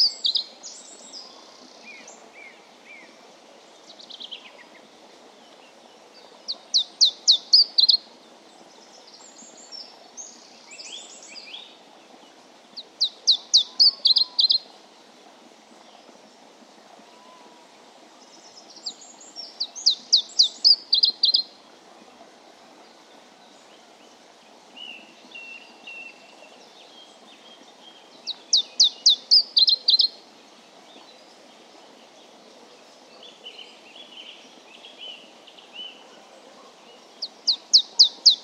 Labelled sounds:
Iberian Chiffchaff (Phylloscopus ibericus)
- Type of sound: song